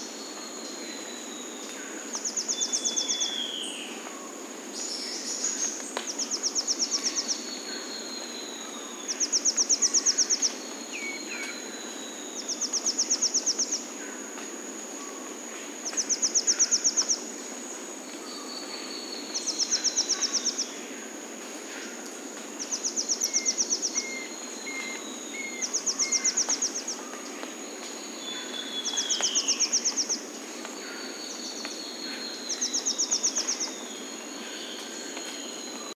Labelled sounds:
Para Gnatcatcher (Polioptila paraensis)
- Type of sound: song